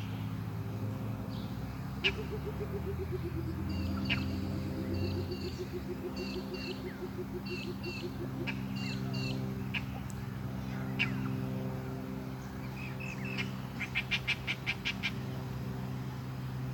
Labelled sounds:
Oriental Dollarbird (Eurystomus orientalis)
- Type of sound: call